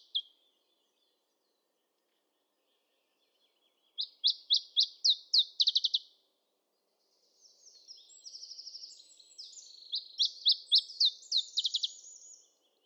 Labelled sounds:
Iberian Chiffchaff (Phylloscopus ibericus)